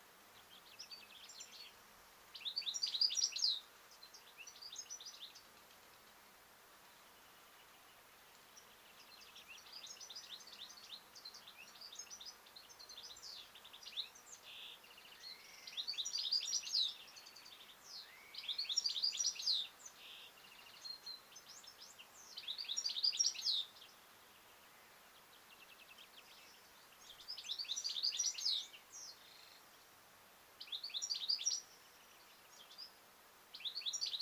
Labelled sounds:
European Goldfinch (Carduelis carduelis)